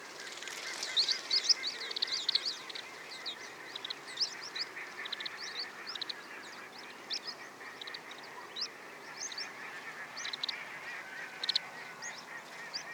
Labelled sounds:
Lapland Longspur (Calcarius lapponicus)
- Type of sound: call, flight call
- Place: Marck, Pas-de-Calais, Hauts-de-France, France
- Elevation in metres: 0
- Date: 2020-10-03 14:00